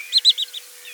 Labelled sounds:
Wood Sandpiper (Tringa glareola)
- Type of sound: call
- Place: Nordfriesland (near Tönning), Schleswig-Holstein, Germany
- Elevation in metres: 0
- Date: 2023-08-20 20:30